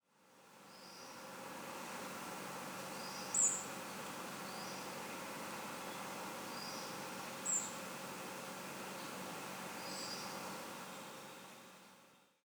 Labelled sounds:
Olive-backed Pipit (Anthus hodgsoni)
- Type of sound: call, flight call
- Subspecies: hodgsoni
- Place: Tianlin Community, Shanghai, China
- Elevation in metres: 10
- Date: 2022-11-18 12:27